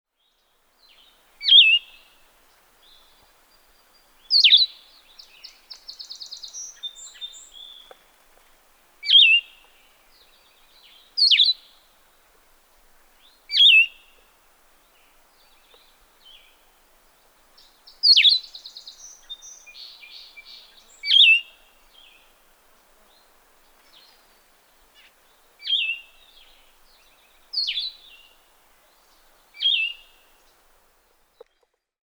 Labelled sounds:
Blue-headed Vireo (Vireo solitarius)
- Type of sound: chamado
- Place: Pisgah NF - Max Patch Mountain, United States
- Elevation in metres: 1400
- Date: 2019-04-23 12:40